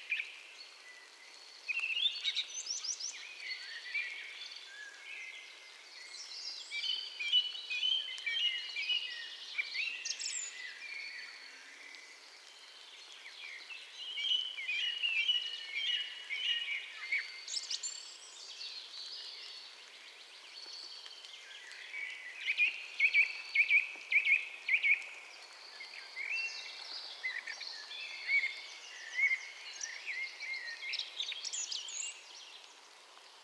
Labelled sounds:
Song Thrush (Turdus philomelos)
- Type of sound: song